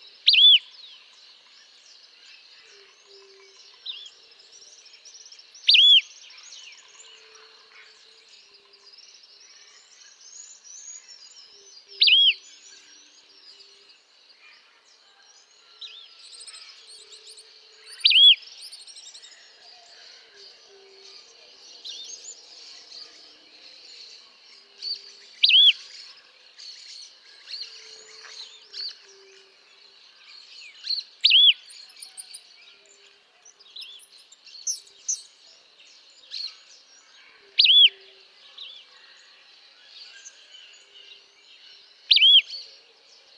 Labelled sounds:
Small-billed Elaenia (Elaenia parvirostris)